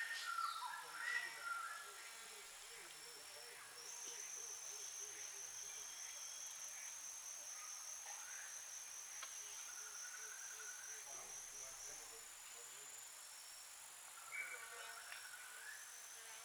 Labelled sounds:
Raggiana Bird-of-paradise (Paradisaea raggiana)
- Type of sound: call